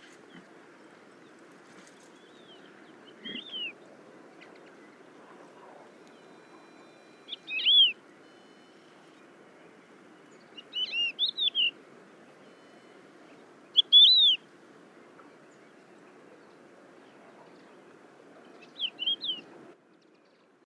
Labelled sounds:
Thekla's Lark (Galerida theklae)
- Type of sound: call